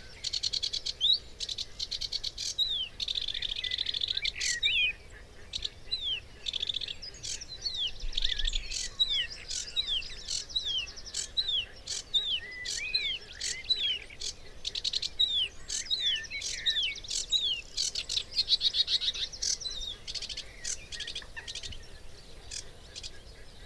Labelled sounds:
Sedge Warbler (Acrocephalus schoenobaenus)
- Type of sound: song